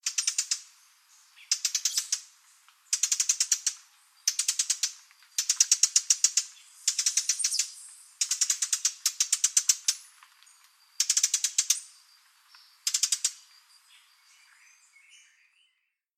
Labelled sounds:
Grey-breasted Wood Wren (Henicorhina leucophrys)
- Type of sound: call
- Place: Mindo, Pichincha, Ecuador
- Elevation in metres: 1200
- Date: 2015-02-02 10:00